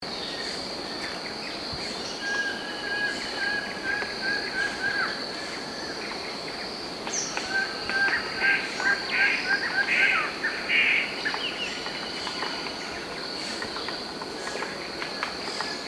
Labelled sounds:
Plain-winged Antshrike (Thamnophilus schistaceus)
- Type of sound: song
- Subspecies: schistaceus
- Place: Parauapebas, State of Pará, Brazil
- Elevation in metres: 200
- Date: 2019-09-19 07:30